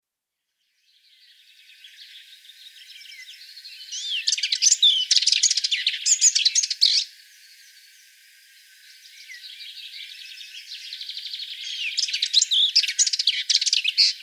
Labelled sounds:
Eastern Subalpine Warbler (Curruca cantillans)
- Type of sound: song
- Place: Near Mirabel, Spain
- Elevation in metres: 470
- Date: 2011-05-01 13:48
- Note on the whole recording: Could be Sylvia melanocephala or S. cantillans, which is it?